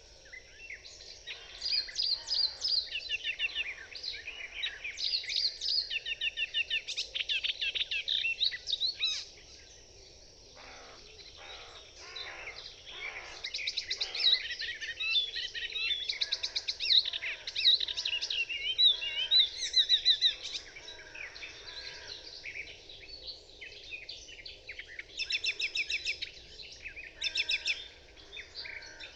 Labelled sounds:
Icterine Warbler (Hippolais icterina)
- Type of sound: song